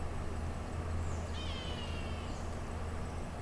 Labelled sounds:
Brahminy Kite (Haliastur indus)
- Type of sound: call
- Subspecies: girrenera
- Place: Walindi Plantation Resort, West New Britain Province, Papua New Guinea
- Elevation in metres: 0
- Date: 2015-04-15 16:30
- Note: Several individuals soaring over canopy near coast